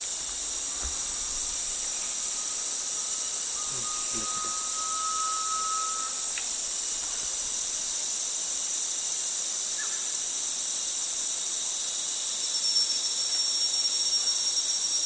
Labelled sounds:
Black-crowned Pitta (Erythropitta ussheri)
- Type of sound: song
- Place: Tabin Wildlife Preserve, Lahad Datu, Sabah, Malaysia
- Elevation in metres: 280
- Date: 2013-08-24 07:00